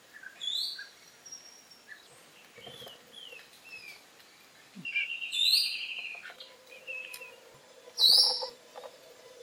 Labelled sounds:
Pink-throated Becard (Pachyramphus minor)
- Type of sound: song
- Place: Sinop, Cascalheiras - Mato Grosso, Brazil
- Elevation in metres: 340
- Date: 2022-09-18 9:43